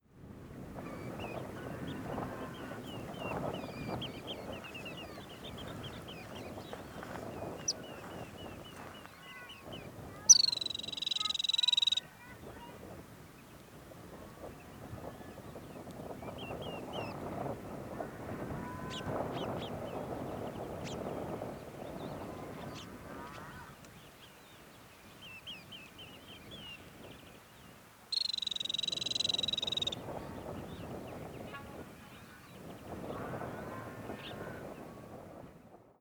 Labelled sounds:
Fulvous Babbler (Argya fulva)
- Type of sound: call
- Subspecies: fulva
- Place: Parc National Bou Hedma, Belkhir, Gafsa, Tunisia
- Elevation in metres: 140
- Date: 2015-05-17 17:30
- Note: One in the foreground (00:10 and 00:28), another one (with a different call) in the background. High-pass filter (1000Hz, 6dB)